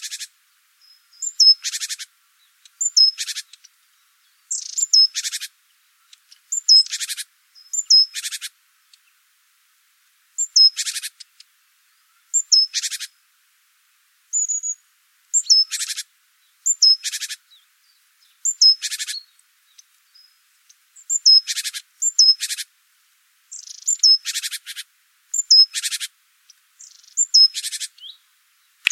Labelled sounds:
Great Tit (Parus major)
- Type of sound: alarm call